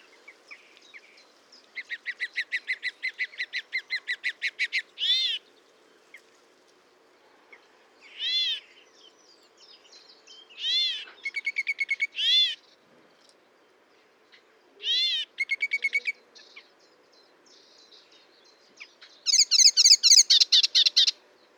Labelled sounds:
Icterine Warbler (Hippolais icterina)
- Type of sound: song